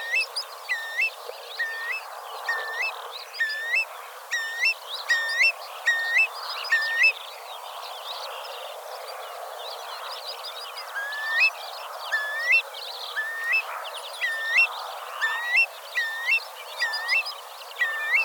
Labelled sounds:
Eurasian Curlew (Numenius arquata)
- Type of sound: call